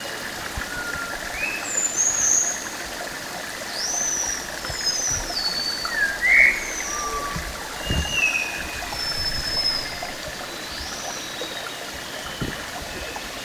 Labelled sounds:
Taiwan Whistling Thrush (Myophonus insularis)
- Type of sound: song
- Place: 嘉義--竹崎光華頂笨仔第一鄰(Chiayi--Zhuqi Guanghua Dingbenzai Neighbor 1st), Taiwan
- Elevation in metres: 950
- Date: 2021-03-28 05:25